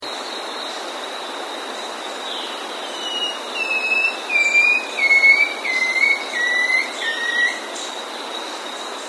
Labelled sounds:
Long-tailed Woodcreeper (Deconychura longicauda)
- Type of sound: song, single song
- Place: Río Macuñucú, Amboró NP, Santa Cruz 400 -, Bolivia
- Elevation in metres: 500
- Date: 1996-09-26 6:47